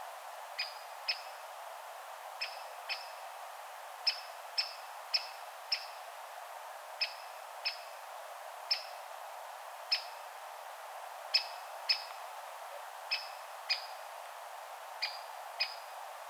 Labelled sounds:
Great Spotted Woodpecker (Dendrocopos major)
- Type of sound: call